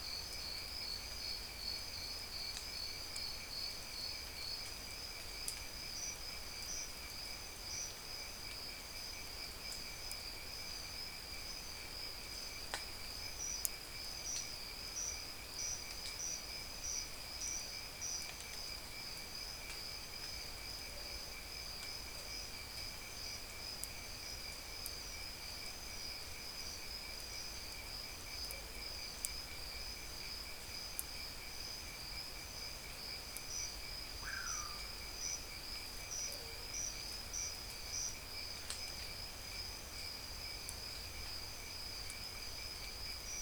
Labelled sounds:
Ocellated Poorwill (Nyctiphrynus ocellatus)
- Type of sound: song